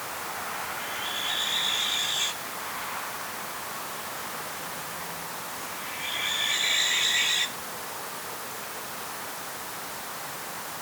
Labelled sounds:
Western Barn Owl (Tyto alba)
- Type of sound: flight call